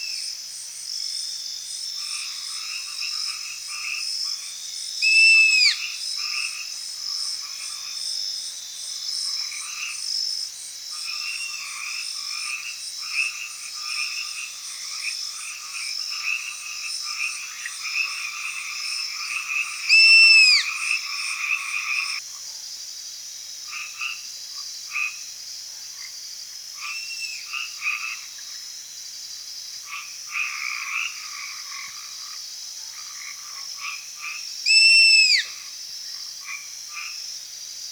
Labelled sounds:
Striped Owl (Asio clamator)
- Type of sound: song